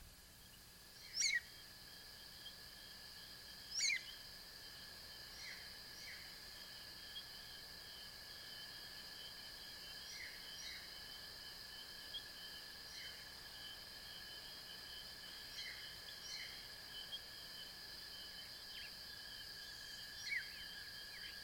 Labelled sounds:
Great Thrush (Turdus fuscater)
- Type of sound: song
- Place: Parque Regional Barbas-Bremen, Filandia, Quindio. Sector Bremen-Buenos Aires, Colombia
- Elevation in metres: 1900
- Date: 2009-04-06 18:05
- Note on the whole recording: Two birds at dusk Habitat: Secondary forest border near to La Popa Weather: Sunny and clear Code: OHM056B0641 Turdus fuscater Equipment: Marantz PMD 222 with Sennheiser ME 66, TDK 60 SA-II